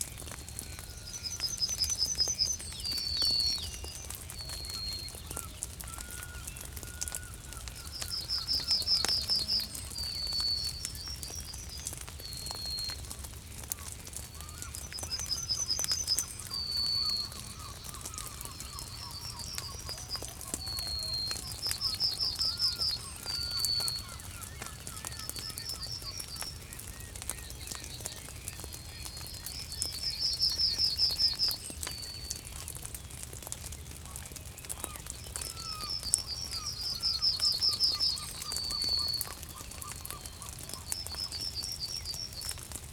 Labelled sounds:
Vega Gull (Larus vegae)
- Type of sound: flight call, nocturnal flight call, song
- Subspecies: mongolicus
- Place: Kabansky District, Buryatiya Republits, Russian Federation
- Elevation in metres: 460
- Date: 2019-06-22 04:00